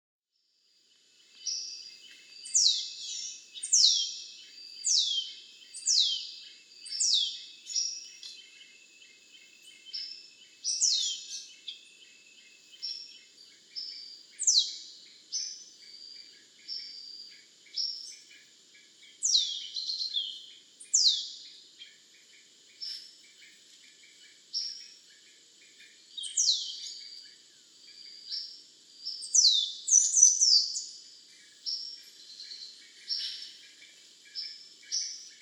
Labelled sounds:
Fulvous Shrike-Tanager (Lanio fulvus)
- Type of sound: call
- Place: Brownsberg, Brokopondo, Suriname
- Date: 2014-03-18 11:00